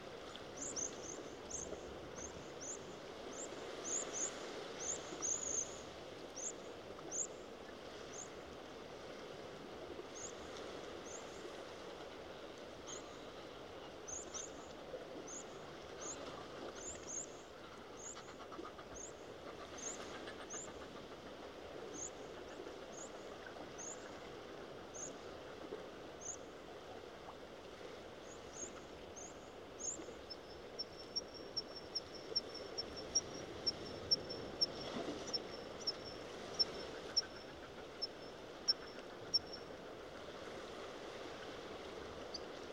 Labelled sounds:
European Rock Pipit (Anthus petrosus)
- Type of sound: call, song
- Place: Ireland (near Ballycotton), Cork, County Cork, Ireland
- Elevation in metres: 20
- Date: 2020-06-18 09:30